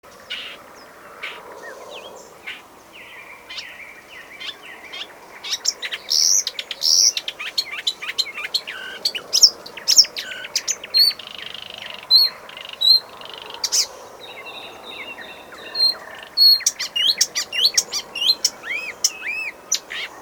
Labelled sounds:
Marsh Warbler (Acrocephalus palustris)
- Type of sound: song
- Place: Poretskiy rayon, Chuvashia, Russian Federation
- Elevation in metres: 80
- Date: 2016-05-17 01:00